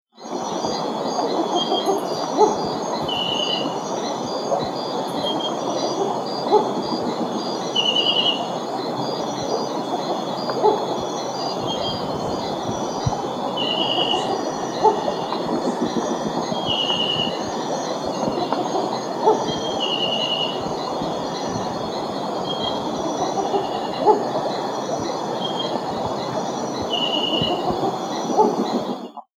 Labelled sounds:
Black-banded Owl (Strix huhula)